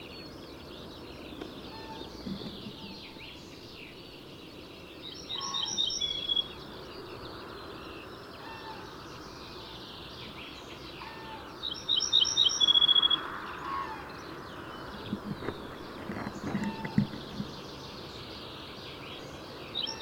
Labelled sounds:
Ortolan Bunting (Emberiza hortulana)
- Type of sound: song